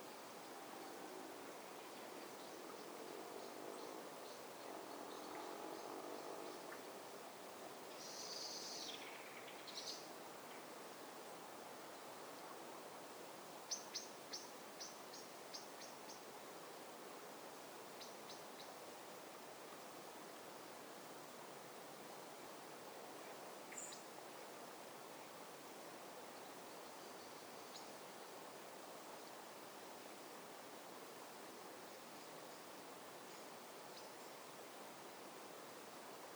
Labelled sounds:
Common Blackbird (Turdus merula)